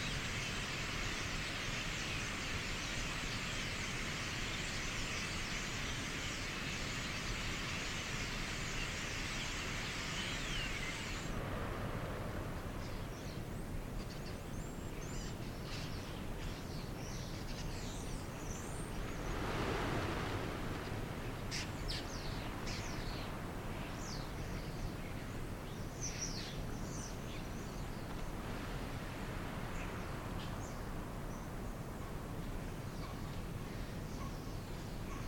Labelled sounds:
Common Starling (Sturnus vulgaris)